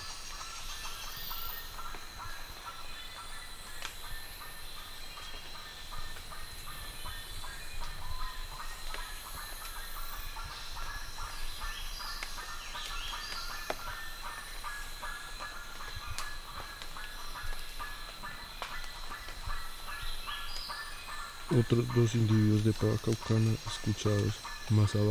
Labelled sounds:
Cauca Guan (Penelope perspicax)